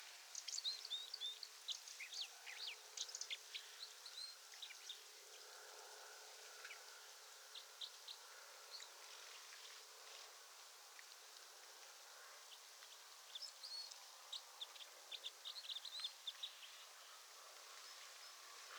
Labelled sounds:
Red Crossbill (Loxia curvirostra)
- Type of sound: flight call, song
- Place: Gambaiseuil, Yvelines, Île-de-France, France
- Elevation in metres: 150
- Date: 2019-12-28 09:00